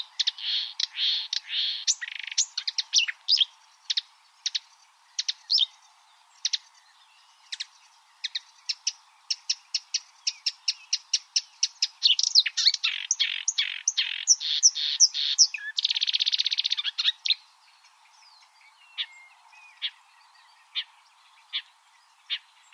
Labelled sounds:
Marsh Warbler (Acrocephalus palustris)
- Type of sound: song